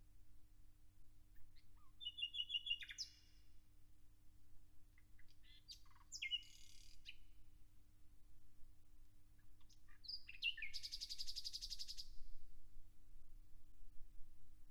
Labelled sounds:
Common Nightingale (Luscinia megarhynchos)
- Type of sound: song